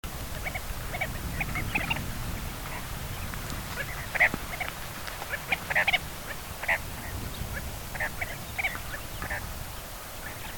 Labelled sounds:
Chestnut-bellied Sandgrouse (Pterocles exustus)
- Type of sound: flight call
- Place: Surendranagar, Gujarat, India
- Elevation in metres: 20
- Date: 2012-02-24 18:30